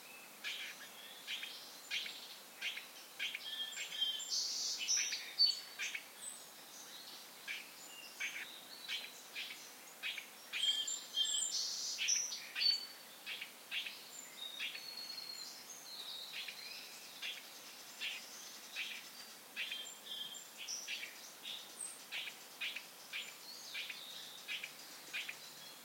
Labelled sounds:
Bewick's Wren (Thryomanes bewickii)
- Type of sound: call